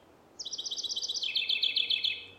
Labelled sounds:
Carolina Wren (Thryothorus ludovicianus)
- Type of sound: song
- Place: Westboro Wildlife management Area, United States
- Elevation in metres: 80
- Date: 2017-02-22 10:09
- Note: Recording modified -- background noise reduced via Audacity due to news helicopter flying around accident scene. Mimicing a House Wren